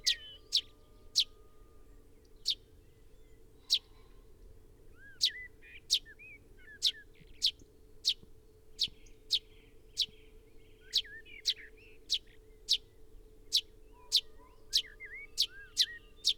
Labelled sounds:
Eurasian Tree Sparrow (Passer montanus)
- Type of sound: call